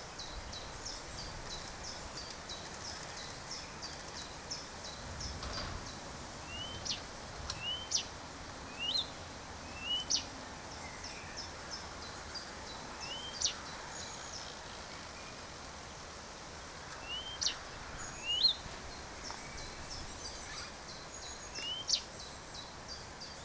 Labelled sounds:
Blyth's Reed Warbler (Acrocephalus dumetorum)
- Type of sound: song